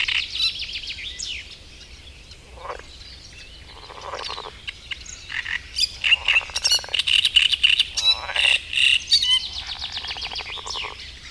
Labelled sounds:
Marsh Frog (Pelophylax ridibundus)
- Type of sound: advertisement call